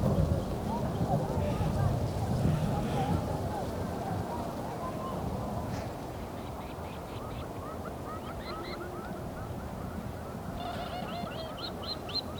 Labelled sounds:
Scissor-tailed Kite (Chelictinia riocourii)